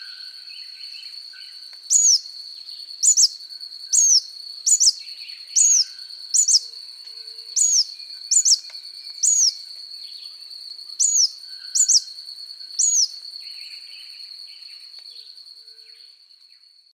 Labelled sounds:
Scale-throated Hermit (Phaethornis eurynome)
- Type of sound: song